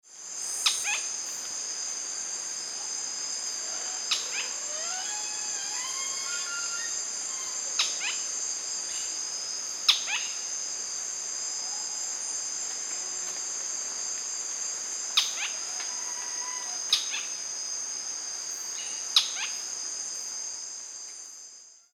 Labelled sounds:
Olive-backed Foliage-gleaner (Automolus infuscatus)
- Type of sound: call
- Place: Régina, Montagne tortue, French Guiana
- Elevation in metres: 50
- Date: 2010-09-07